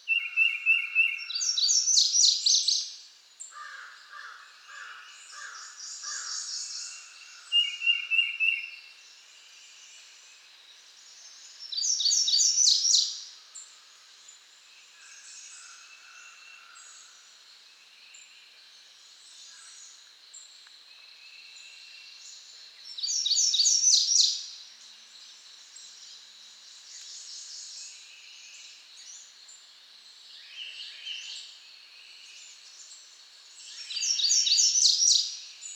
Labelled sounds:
Indigo Bunting (Passerina cyanea)
- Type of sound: song